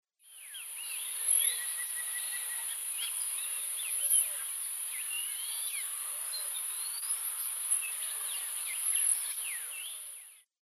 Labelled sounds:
Bronze-brown Cowbird (Molothrus armenti)
- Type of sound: call
- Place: Cienaga El Convento, Vereda El Puerto, Municipio Sabana Grande (Barranquilla), Atlantico, Colombia
- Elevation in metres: 10
- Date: 2001-05-13